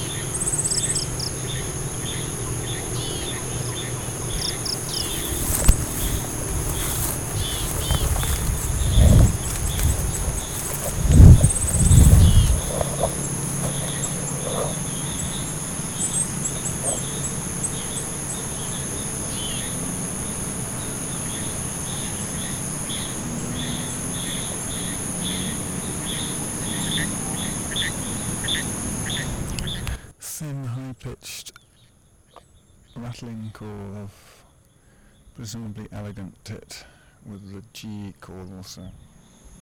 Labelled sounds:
Elegant Tit (Pardaliparus elegans)
- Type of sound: call